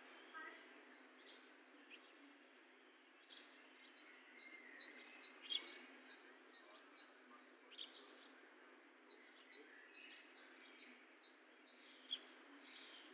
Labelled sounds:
House Sparrow (Passer domesticus)